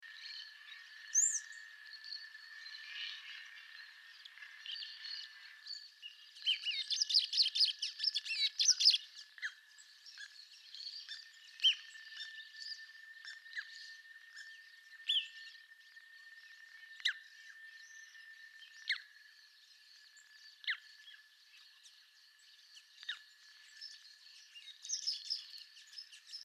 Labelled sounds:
Sayaca Tanager (Thraupis sayaca)
- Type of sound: call
- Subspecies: obscura
- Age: adult
- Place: Reserva Paraba Frente Roja (Armonia), Departamento de Cochabamba, Bolivia
- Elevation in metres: 1500
- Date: 2021-11-21 07:50
- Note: a high seep then, interval shortened, interaction calls (with Bolivian Blackbird calls in between)